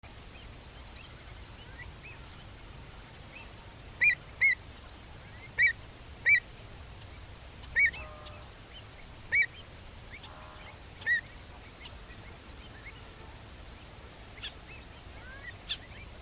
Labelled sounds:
Pied Avocet (Recurvirostra avosetta)
- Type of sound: call
- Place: salinas de bonanza, sanlúcar de barrameda, cádiz, andalucía, Spain
- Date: 2016-06-18
- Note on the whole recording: Grabada en pequeña colonia de cría